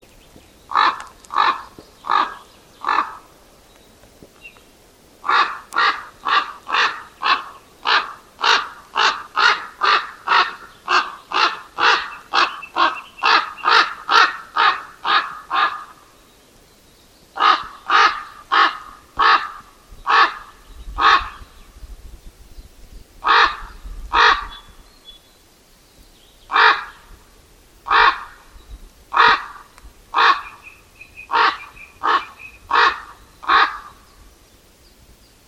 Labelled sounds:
Northern Raven (Corvus corax)
- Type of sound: call
- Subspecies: laurencei
- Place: Kozi moghili, Strelcha, Pazardzhik Province, Bulgaria
- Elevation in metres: 650
- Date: 2015-05-27 10:19